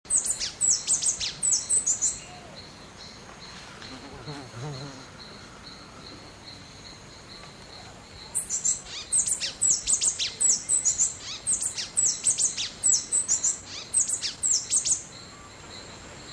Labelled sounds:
Bicolored Conebill (Conirostrum bicolor)
- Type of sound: song
- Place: Padre Island, near Cumaceba Lodge, Peru
- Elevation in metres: 100
- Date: 2006-01-19
- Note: longer songs